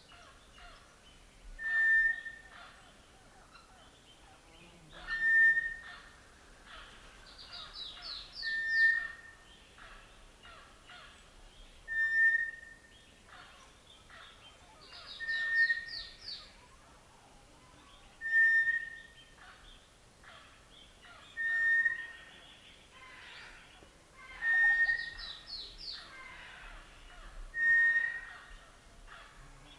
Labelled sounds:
Cinereous Tinamou (Crypturellus cinereus)
- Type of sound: song